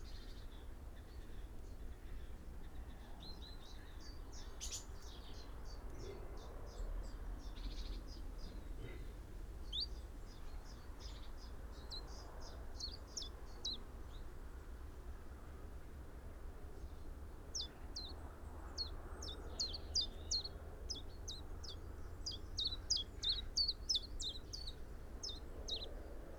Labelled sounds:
Common Chiffchaff (Phylloscopus collybita)